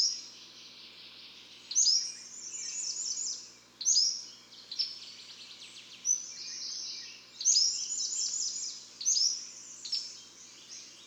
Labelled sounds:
Pacific-slope Flycatcher (Empidonax difficilis)
- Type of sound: song